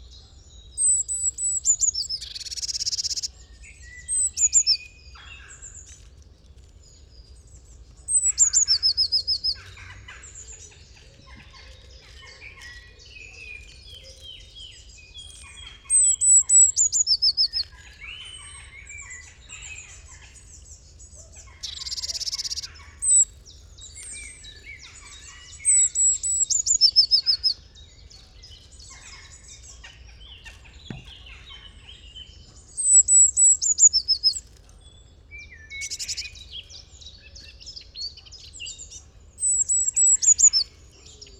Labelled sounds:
Eurasian Blue Tit (Cyanistes caeruleus)
- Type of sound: call